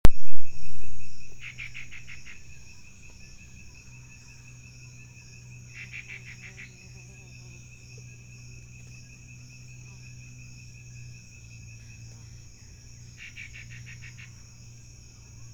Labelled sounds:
Black Antbird (Cercomacroides serva)
- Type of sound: song
- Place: CICRA, PE, Peru
- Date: 2007-03-12 06:45
- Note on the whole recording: Habitat: Bamboo. Perch height: 1m. Distance to observer: 4m. Id-ed by: Voice+sight. Sex of main vocalizer: F. Number vocalizing: 1